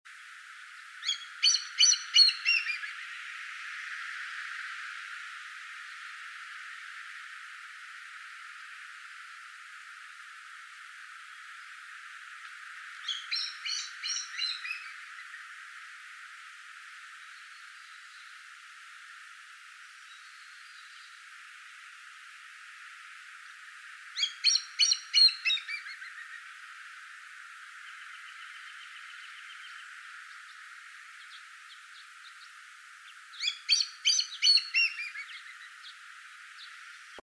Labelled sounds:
Common Black Hawk (Buteogallus anthracinus)
- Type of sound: call
- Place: Prescott, Yavapai, Arizona, United States
- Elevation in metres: 1580
- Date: 2013-04-10 08:00
- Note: nearby traffic noise filtered out Habitat: Riparian Adult bird ~50 m from Cooper's Hawk pair. Also ravens harassed the bird shortly after the recording. A Red-tail was also in the vicinity. The target bird was perhaps a bit agitated at my presence. No other black hawks were seen in the area